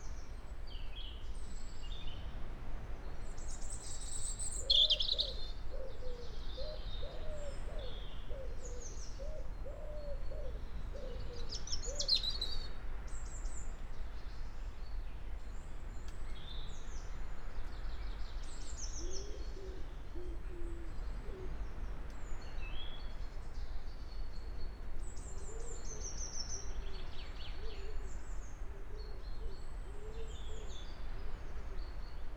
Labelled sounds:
European Robin (Erithacus rubecula)
- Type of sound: song